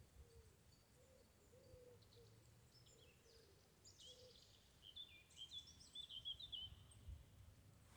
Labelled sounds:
Eurasian Blackcap (Sylvia atricapilla)
- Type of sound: song
- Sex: male
- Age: adult
- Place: Crescentino, Province of Vercelli, Piedmont, Italy
- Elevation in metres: 150
- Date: 2023-03-11 11:42